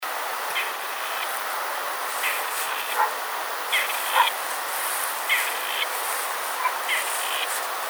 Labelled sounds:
Grey Partridge (Perdix perdix)
- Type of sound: song
- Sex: male
- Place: Tanibórz/Zachód (near Tanibórz), Poznański, Greater Poland Voivodeship, Poland
- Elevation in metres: 80
- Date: 2022-03-25 19:00